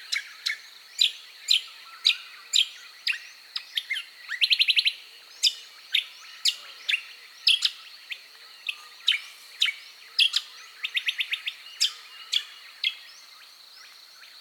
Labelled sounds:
Indonesian Honeyeater (Lichmera limbata)
- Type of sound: song